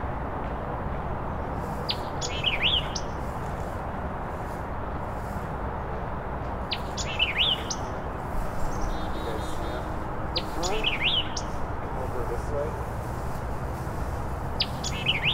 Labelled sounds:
White-eyed Vireo (Vireo griseus)
- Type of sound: song